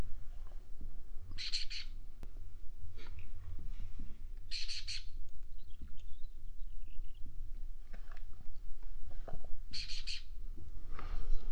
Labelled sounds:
Lesser Kestrel (Falco naumanni)
- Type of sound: flight call
- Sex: male
- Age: adult
- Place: Lamaiin Hiid, Saixan-Ovoo, Dundgovi, Mongolia
- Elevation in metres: 1300
- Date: 2023-05-28 06:41